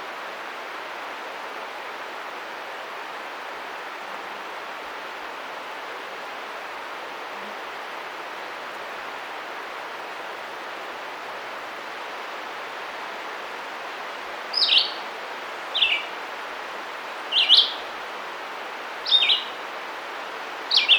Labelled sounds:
Philadelphia Vireo (Vireo philadelphicus)
- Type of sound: song